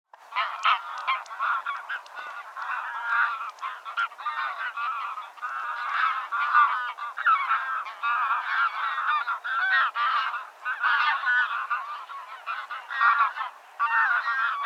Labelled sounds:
Greylag Goose (Anser anser)
- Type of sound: call, flight call
- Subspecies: anser
- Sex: female, male
- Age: adult
- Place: Gmina Somianka (near Somianka-Parcele), Powiat wyszkowski, Mazowieckie, Poland
- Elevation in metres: 100
- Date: 2021-01-22 15:40
- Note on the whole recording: Flock of birds descending to the feeding place